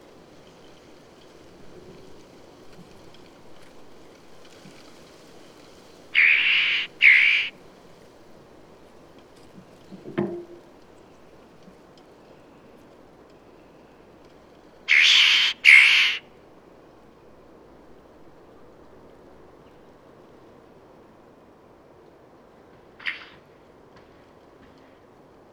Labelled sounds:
Great Bowerbird (Chlamydera nuchalis)
- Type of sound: song